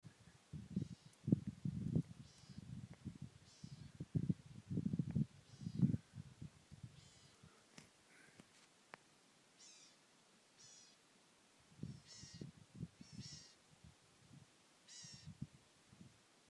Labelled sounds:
Black-capped Gnatcatcher (Polioptila nigriceps)
- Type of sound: call
- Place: Sawmill Canyon (Santa Rita Mountains), Pima County, Arizona, United States
- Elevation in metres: 1300
- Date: 2015-12-31 10:30